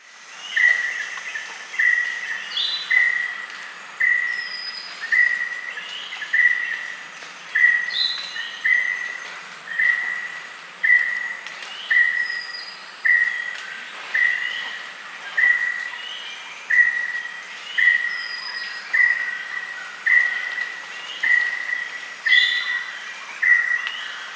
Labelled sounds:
Blue-eared Barbet (Psilopogon duvaucelii)
- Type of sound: call
- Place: KM 16-18, Kaengkrachan NP, Thailand
- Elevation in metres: 380
- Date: 2016-04-22 09:00